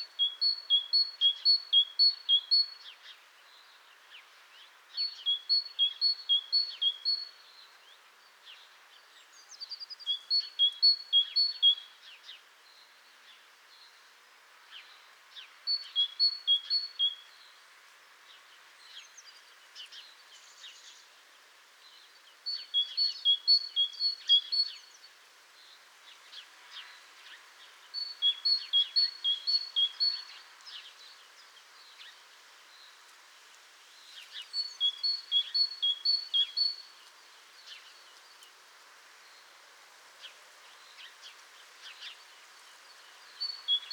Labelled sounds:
Great Tit (Parus major)